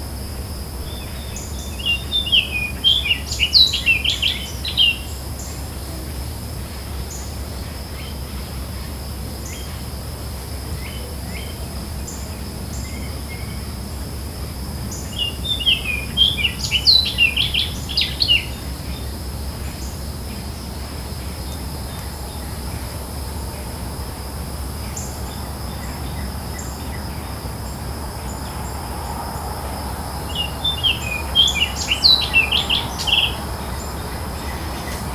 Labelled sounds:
Orchard Oriole (Icterus spurius)
- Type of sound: song